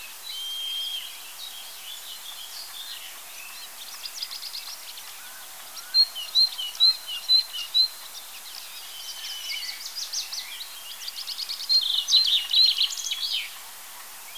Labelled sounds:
Black Kite (Milvus migrans)
- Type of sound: call